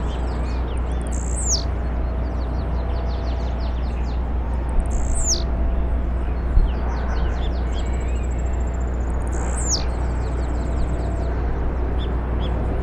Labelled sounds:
Blue-black Grassquit (Volatinia jacarina)
- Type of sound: song